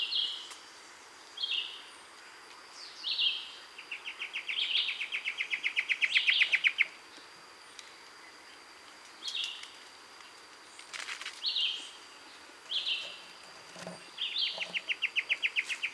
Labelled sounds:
Black-hooded Antwren (Formicivora erythronotos)